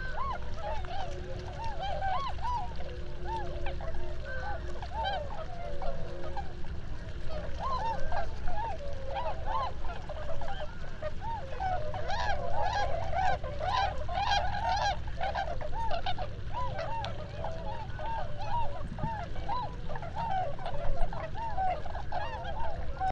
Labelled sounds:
Tundra Swan (Cygnus columbianus)
- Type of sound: call